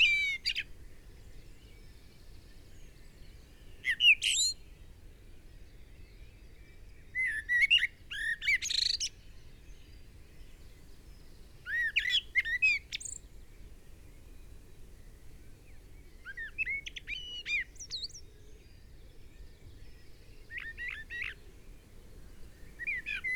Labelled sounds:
Common Blackbird (Turdus merula)
- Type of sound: song